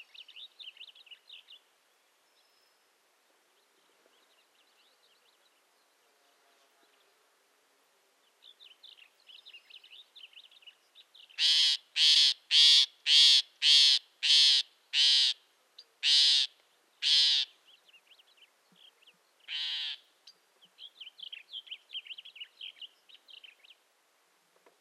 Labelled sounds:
Loggerhead Shrike (Lanius ludovicianus)